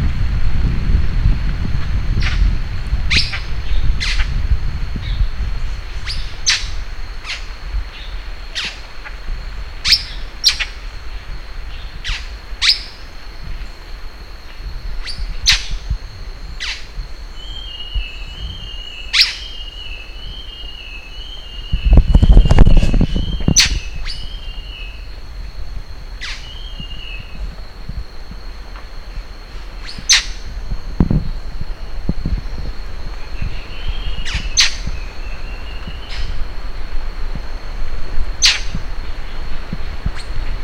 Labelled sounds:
Black-headed Saltator (Saltator atriceps)
- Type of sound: call